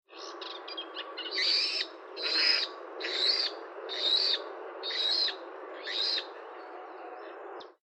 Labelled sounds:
Water Rail (Rallus aquaticus)
- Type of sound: call
- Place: Canisvlietse Kreek, Zeeland, Netherlands
- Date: 2007-05-01 07:10